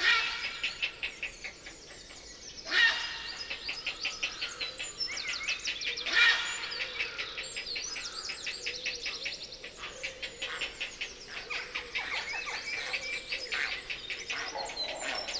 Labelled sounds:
Grey Heron (Ardea cinerea)